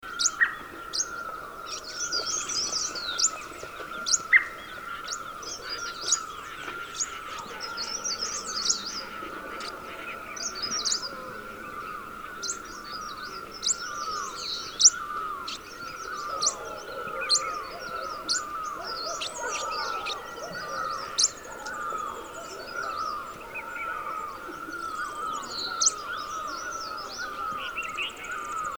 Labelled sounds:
Lemon-rumped Warbler (Phylloscopus chloronotus)
- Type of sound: call
- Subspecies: simlaensis
- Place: Devalsari, Uttarakhand, India
- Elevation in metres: 1630
- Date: 2018-03-17 07:00
- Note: The snappy "pwit" calls are those of LRW. Ssp inferred from location only